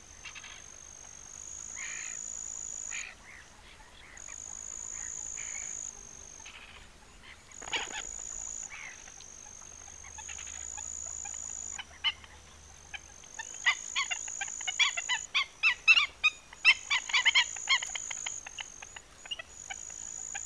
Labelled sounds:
Black-winged Stilt (Himantopus himantopus)